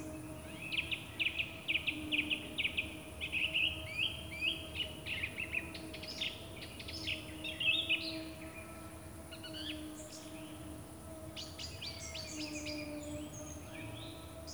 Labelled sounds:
Song Thrush (Turdus philomelos)